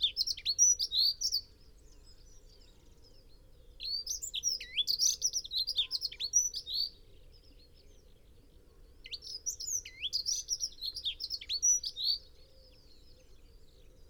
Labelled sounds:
Dunnock (Prunella modularis)
- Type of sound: song